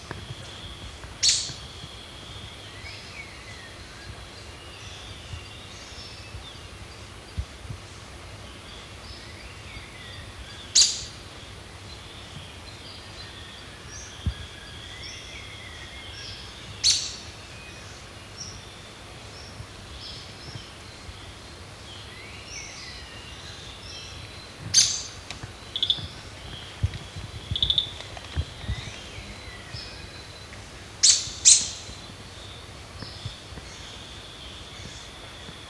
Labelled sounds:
Chestnut-crowned Gnateater (Conopophaga castaneiceps)
- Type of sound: call